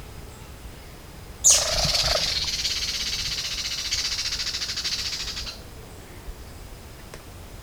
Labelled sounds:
Ceara Gnateater (Conopophaga cearae)
- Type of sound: call
- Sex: male
- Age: adult
- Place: Guaramiranga, Ceará, Brazil
- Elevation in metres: 1000
- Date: 2023-02-19 07:30